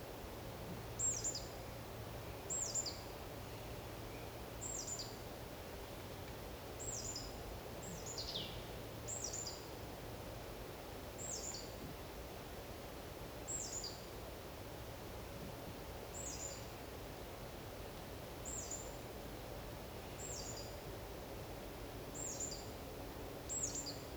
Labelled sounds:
Great Tit (Parus major)
- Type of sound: call